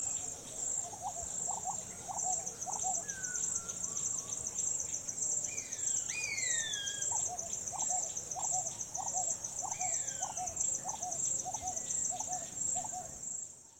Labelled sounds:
Vinaceous Dove (Streptopelia vinacea)
- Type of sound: song
- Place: Sinématiali, Korhogo, Savanes District, Ivory Coast
- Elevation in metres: 320
- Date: 2017-07-06 06:30